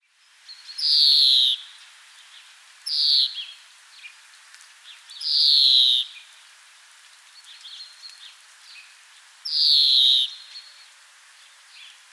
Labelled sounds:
European Greenfinch (Chloris chloris)
- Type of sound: song
- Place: Park Północny (near Tychy), Tychy, śląskie, Poland
- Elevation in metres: 260
- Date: 2019-03-12 09:30
- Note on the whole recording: The same bird as XC461388. Allotments near the city park, high pass filter 2000 Hz, ZOOM H1